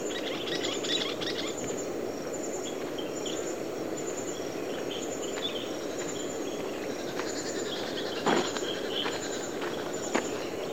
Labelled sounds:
Green Wood Hoopoe (Phoeniculus purpureus)
- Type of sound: call
- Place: Lemouroudugou lake, Cascades, Burkina Faso
- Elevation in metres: 280
- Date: 2012-11-30 10:00